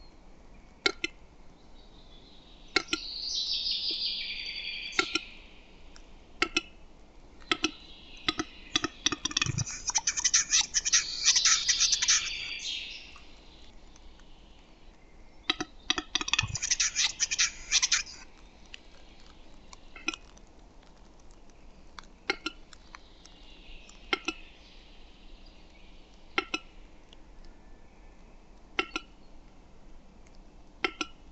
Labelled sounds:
Western Capercaillie (Tetrao urogallus)